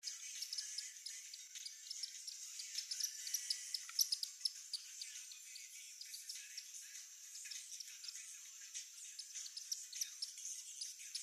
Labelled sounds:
Sick's Swift (Chaetura meridionalis)
- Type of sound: call
- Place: Brasil/RJ/Angra dos Reis/Ilha grande/Poblado CEADS, Brazil
- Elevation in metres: 5
- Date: 2012-03-14 17:55